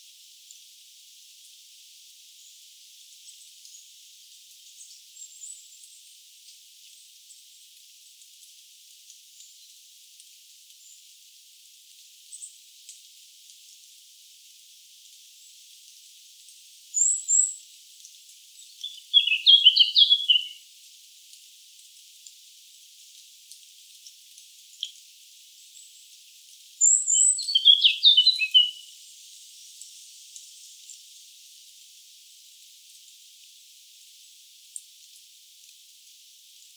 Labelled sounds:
Goldcrest (Regulus regulus)
- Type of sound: call